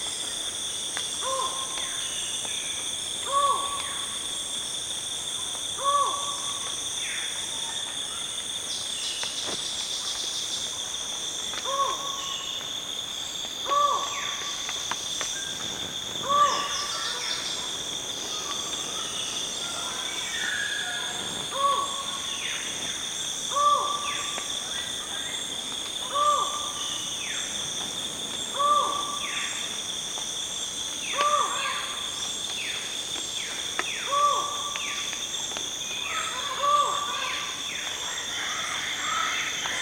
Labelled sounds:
Collared Forest Falcon (Micrastur semitorquatus)
- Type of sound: call
- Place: Montaña de los Navas, Tolú, Sucre, Colombia
- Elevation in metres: 40